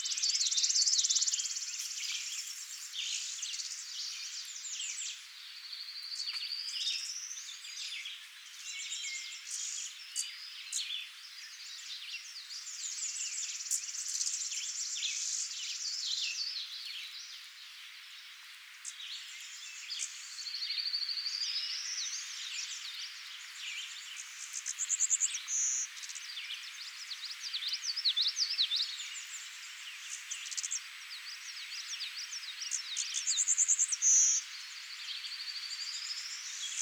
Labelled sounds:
Golden-winged Warbler (Vermivora chrysoptera)